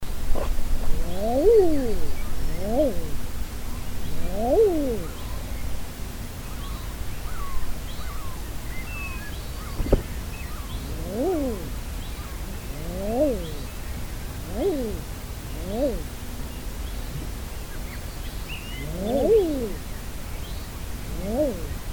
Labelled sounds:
Common Eider (Somateria mollissima)
- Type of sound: song
- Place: Hallands Väderö, Sweden
- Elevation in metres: 0
- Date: 2014-05-05 09:30